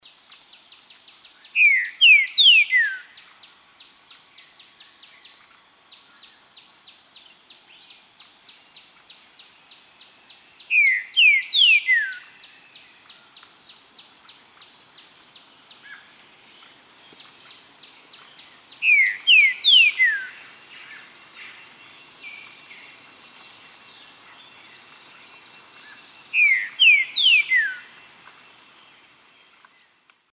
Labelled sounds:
Green-winged Saltator (Saltator similis)
- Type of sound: song
- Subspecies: similis
- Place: Boa Nova, BA - wet forest, Brazil
- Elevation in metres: 825
- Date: 2001-11-07 07:20